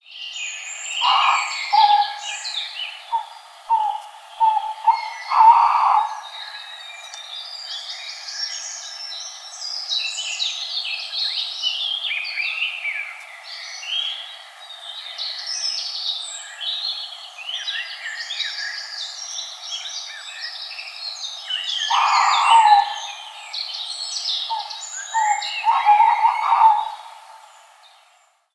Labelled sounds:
Tawny Owl (Strix aluco)
- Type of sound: call
- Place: Riesewohld, Dithmarschen, Schleswig-Holstein, Germany
- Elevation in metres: 23
- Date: 2009-06-06
- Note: peculiar hoarse calls of a male; in mixed dedcuous forest